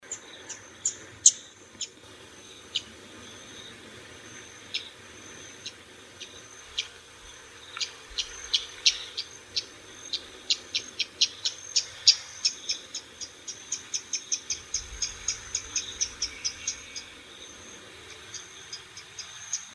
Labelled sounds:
Nilgiri Flowerpecker (Dicaeum concolor)
- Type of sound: call
- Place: Netravali Verli road south goa, India
- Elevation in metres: 200
- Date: 2014-08-24 08:30